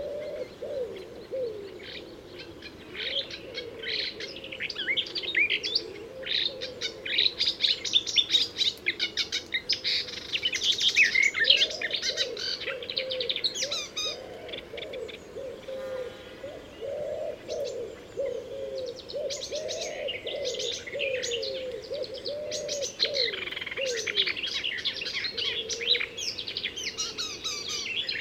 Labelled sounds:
Marsh Warbler (Acrocephalus palustris)
- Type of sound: song